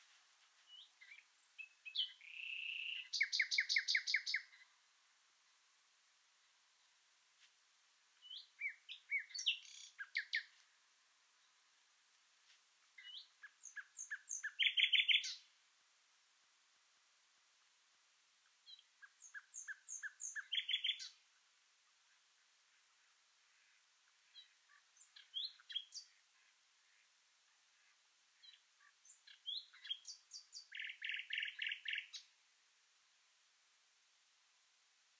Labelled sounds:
Common Nightingale (Luscinia megarhynchos)
- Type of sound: song
- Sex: male
- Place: Baston & Langtoft Pits, Lincolnshire, England, United Kingdom
- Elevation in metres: 5
- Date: 2020-05-07 22:30